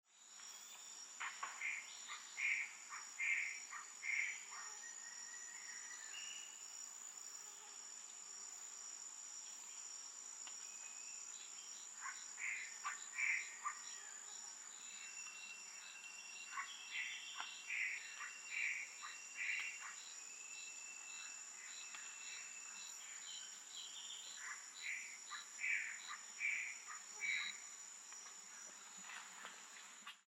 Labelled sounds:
Grey Antbird (Cercomacra cinerascens)
- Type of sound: song
- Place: ARCC, Madre de Dios, Peru
- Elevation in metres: 240
- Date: 2013-03-01 09:00